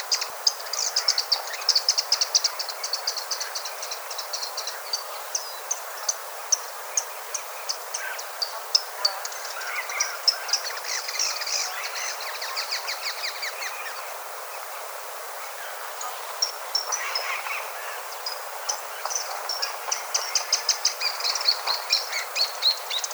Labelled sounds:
Streak-fronted Thornbird (Phacellodomus striaticeps)